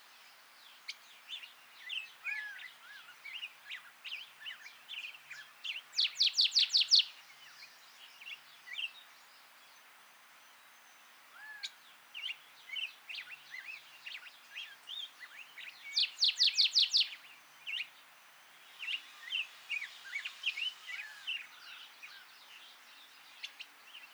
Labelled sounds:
Canyon Towhee (Melozone fusca)
- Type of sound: song